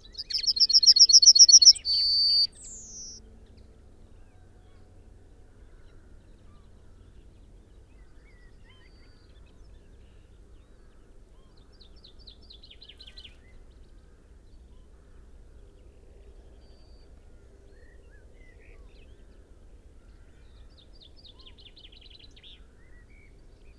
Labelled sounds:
Yellowhammer (Emberiza citrinella)
- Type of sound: song